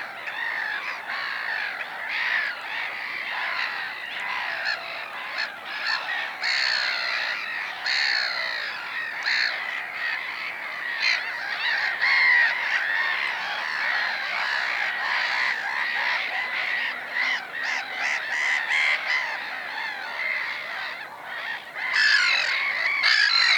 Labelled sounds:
Gull at